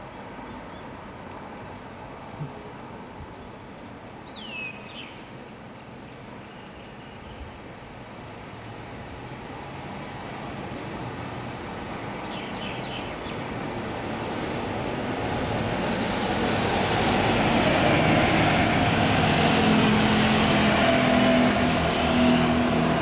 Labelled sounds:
Common Myna (Acridotheres tristis)